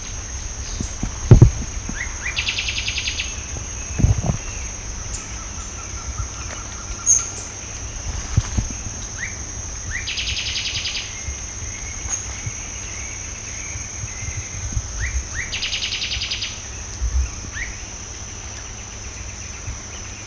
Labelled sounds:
Bluish-slate Antshrike (Thamnomanes schistogynus)
- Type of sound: call
- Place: Cocha Cashu Biological Station, Manu National Park, Peru
- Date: 2001-09-16
- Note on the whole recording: series of calling and singing: 2-3 types of vocalisation. Habitat: Evergreen lowland forest, Flood plain forest. Ref: CC8A373